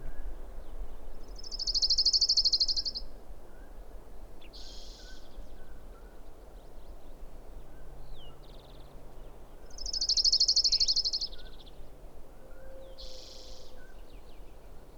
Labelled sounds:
Orange-crowned Warbler (Leiothlypis celata)
- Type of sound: song
- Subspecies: lutescens
- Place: Antelope Valley, Sierra County, California, United States
- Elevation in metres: 1620
- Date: 2010-06-15 07:20